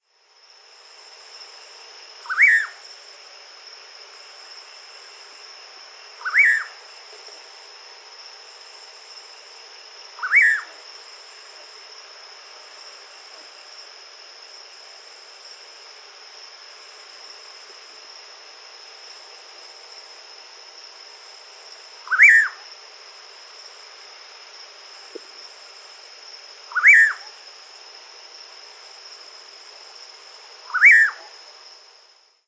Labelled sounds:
Pauraque (Nyctidromus albicollis)
- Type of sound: song
- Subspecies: derbyanus
- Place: Uberlândia, Minas Gerais, Brazil
- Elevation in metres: 850
- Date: 2017-09-12 18:52
- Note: Home backyard lawn among many trees. Gallery forest, Uberabinha River. Filtered at 400 Hz high pass. Treated for noise reduction. Normalized. All timings original